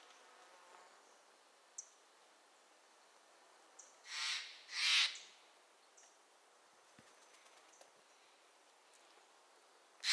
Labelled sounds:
Steller's Jay (Cyanocitta stelleri)
- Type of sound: call